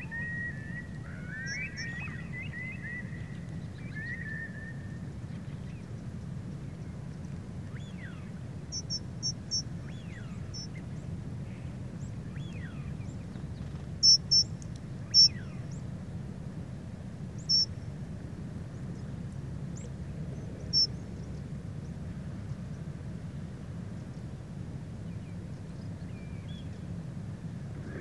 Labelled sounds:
Fieldfare (Turdus pilaris)
- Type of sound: flight call